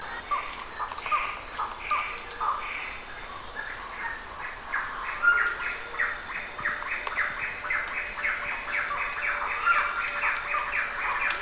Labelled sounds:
Manu Antbird (Cercomacra manu)
- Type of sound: song
- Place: Rio Cristalino Jungle Lodge, Mato Grosso, Brazil
- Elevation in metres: 200
- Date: 2005-07-25 08:45
- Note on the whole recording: ID certainty 100%. (Archiv. tape 375 side A track 26 seq. B)